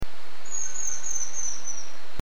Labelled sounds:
Pin-tailed Manakin (Ilicura militaris)
- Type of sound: song
- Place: Reserva Ecológica de Guapiaçu, RJ, Brazil
- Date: 2006-08-08 8:27